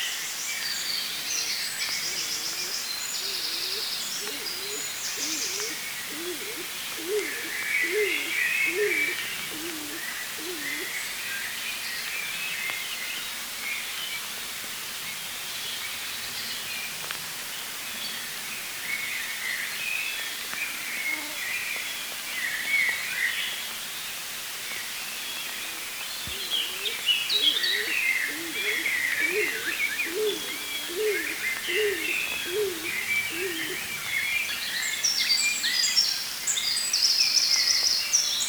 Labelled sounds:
Stock Dove (Columba oenas)
- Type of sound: song